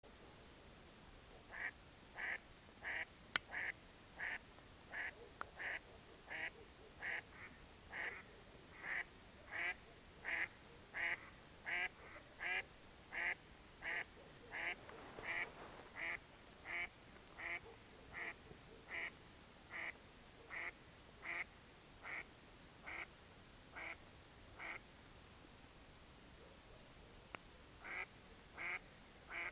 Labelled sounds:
Mallard (Anas platyrhynchos)
- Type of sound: call, nocturnal flight call
- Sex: female
- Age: adult
- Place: Bol'shiye Algashi, Shumerlinsky District, Chuvashia, Russian Federation
- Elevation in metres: 80
- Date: 2020-04-06 19:00